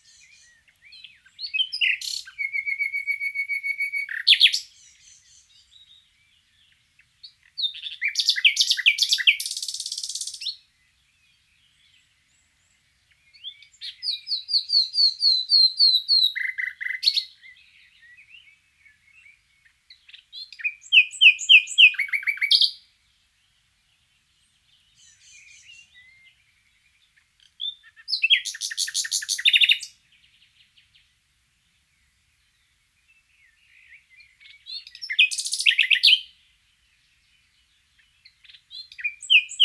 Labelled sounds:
Common Nightingale (Luscinia megarhynchos)
- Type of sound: song